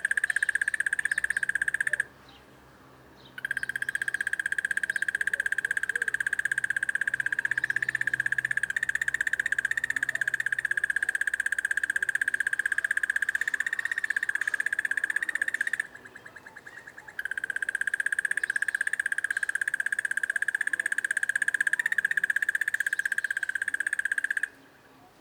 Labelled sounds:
Crested Barbet (Trachyphonus vaillantii)
- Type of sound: song